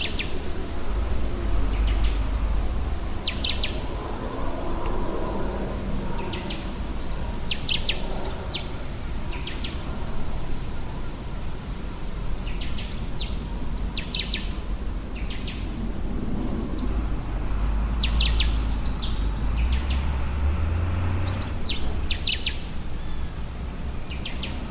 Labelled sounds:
Temminck's Seedeater (Sporophila falcirostris)
- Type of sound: song